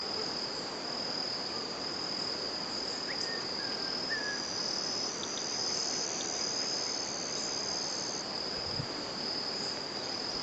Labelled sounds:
Chestnut-crowned Antpitta (Grallaria ruficapilla)
- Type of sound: song
- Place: Santa María, Boyacá, Colombia
- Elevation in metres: 2000
- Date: 2016-05-14 02:00
- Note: Día de la grabación muy lluvioso y nublado Recording day very rainy and cloudy